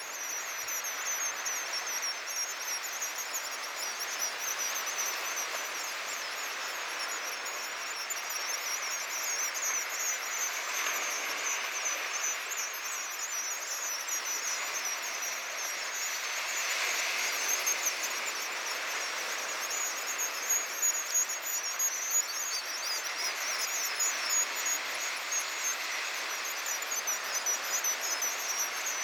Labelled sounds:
Black Guillemot (Cepphus grylle)
- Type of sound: song